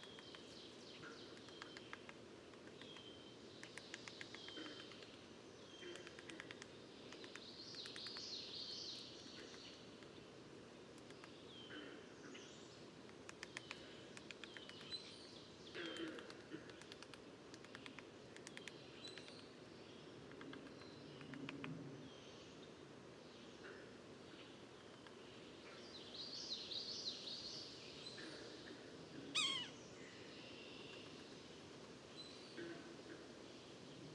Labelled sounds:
Yellow-bellied Sapsucker (Sphyrapicus varius)
- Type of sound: call, flight call
- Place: Caroline (near Brooktondale), Tompkins County, New York, United States
- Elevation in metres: 550
- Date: 2019-06-11 08:25
- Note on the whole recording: 2 birds seen actively feeding, pecking and probing the tree trunk, giving out small grunts and flying from branch to branch. flight call